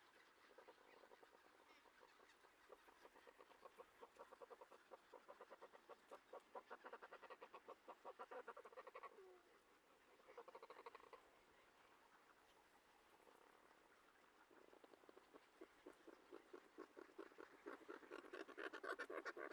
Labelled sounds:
Antarctic Petrel (Thalassoica antarctica)